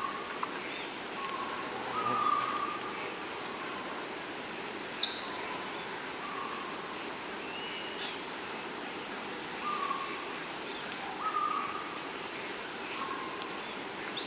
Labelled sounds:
Red-billed Pied Tanager (Lamprospiza melanoleuca)
- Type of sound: call